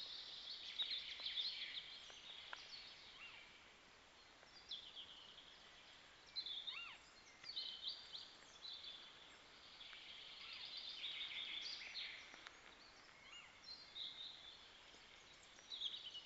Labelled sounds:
Western Marsh Harrier (Circus aeruginosus)